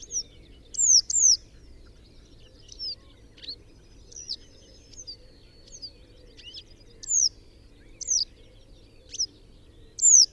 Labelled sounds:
Western Yellow Wagtail (Motacilla flava)